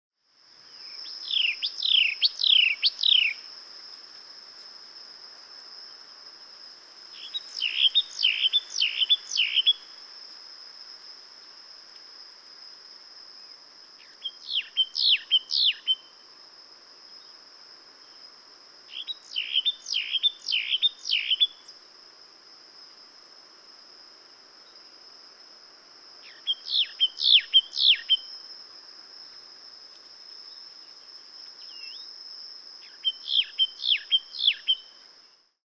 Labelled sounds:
Rufous-bellied Tit (Melaniparus rufiventris)
- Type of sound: song
- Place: West bank Zambezi, North-western province, Zambia
- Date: 2019-09-26 12:30